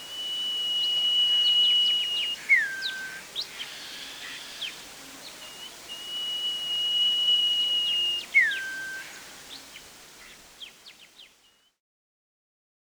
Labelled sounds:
Common Iora (Aegithina tiphia)
- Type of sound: song